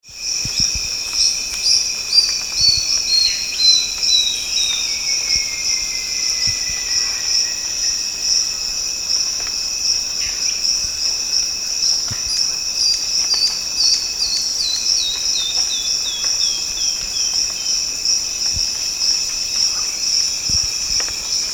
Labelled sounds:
Cinnamon Neopipo (Neopipo cinnamomea)
- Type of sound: song
- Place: Amazon Manu Lodge, Madre de Dios, Peru
- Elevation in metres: 260
- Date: 2011-10-11 7:04